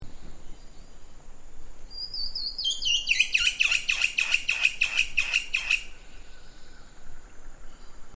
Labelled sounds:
Amazon Kingfisher (Chloroceryle amazona)
- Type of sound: call
- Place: Cristalino Jungle Lodge, MT, Brazil
- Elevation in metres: 260
- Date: 2011-09-23 07:30